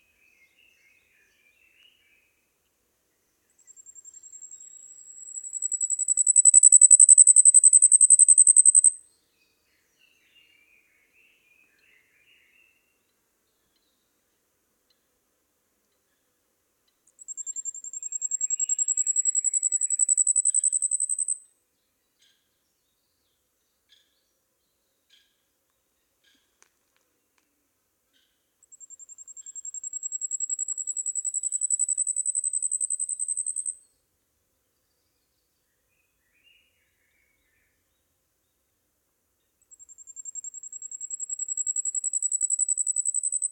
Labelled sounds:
Asian Stubtail (Urosphena squameiceps)